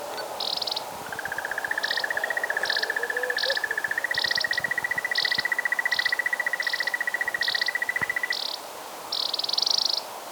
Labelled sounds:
Long-billed Crombec (Sylvietta rufescens)
- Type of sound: call
- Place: Klerksdorp, Southern DC, North West, South Africa
- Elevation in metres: 1400
- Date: 2019-04-17 09:30